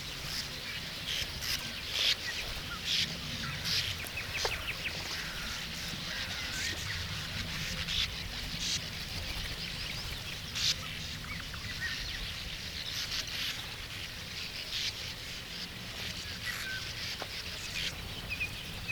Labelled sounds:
Sand Martin (Riparia riparia)